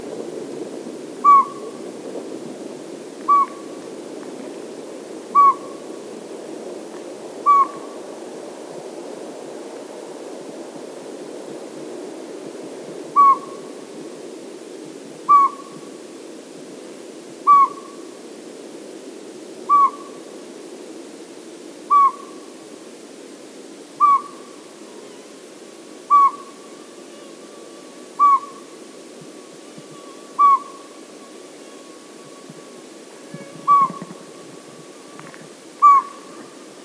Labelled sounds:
Northern Pygmy Owl (Glaucidium californicum)
- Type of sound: call
- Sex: male
- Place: Winston Springs, San Gabriel Mountains, Los Angeles County, California, United States
- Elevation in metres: 2000
- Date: 2019-07-16 20:20
- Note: Recorded on a north-facing slope with Jeffrey pine, white fir, sugar pine, and canyon live oak. Equipment: Sony PCM-M10, Sennheiser ME62, and a Telinga 22 inch parabola hand-held. Edits: trimmed and normalized to -3 dB